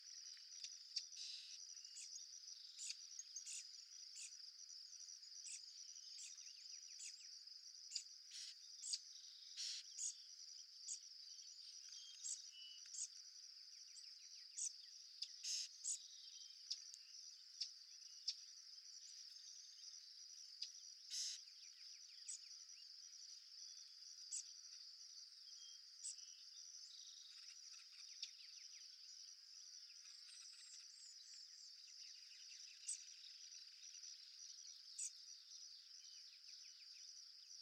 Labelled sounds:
Black-tailed Gnatcatcher (Polioptila melanura)
- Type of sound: begging call, call, song
- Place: Green Valley, Pima County, Arizona, United States
- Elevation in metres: 1300
- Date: 2019-08-03 06:10